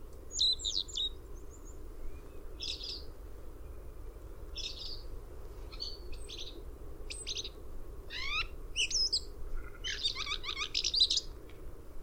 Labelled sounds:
Common Blackbird (Turdus merula)